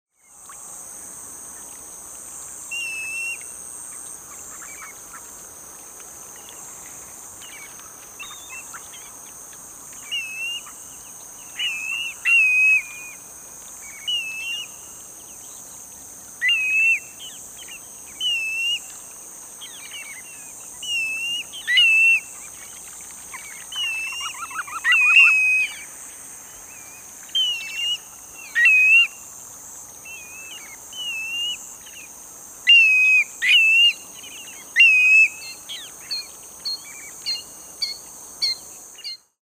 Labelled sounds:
Grey Plover (Pluvialis squatarola)
- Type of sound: call
- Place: Gator Creek, Merritt Island NWR, Brevard County, Florida, United States
- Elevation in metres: 0
- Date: 2016-09-04 07:59
- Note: three or four calling birds